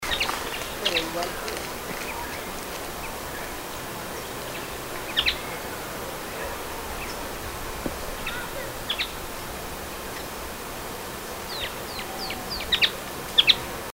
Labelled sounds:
Grey Silky-flycatcher (Ptiliogonys cinereus)
- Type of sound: call
- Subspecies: cinereus
- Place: Finca El Pilar, San Cristobal El Bajo, Sacatepequez, Guatemala
- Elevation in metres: 1700
- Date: 2013-03-04 08:00
- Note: Several birds seen in flight from tree to tree at the edge of the forest